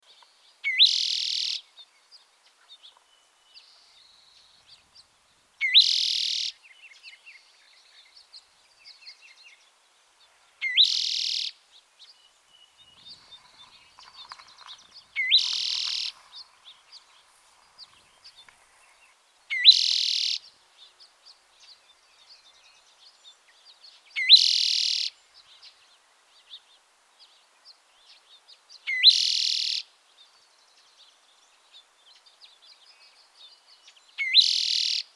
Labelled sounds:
Spotted Towhee (Pipilo maculatus)
- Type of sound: call
- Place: Scorpion Canyon, Santa Cruz Island, CA, United States
- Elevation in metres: 50
- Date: 2015-05-04 10:30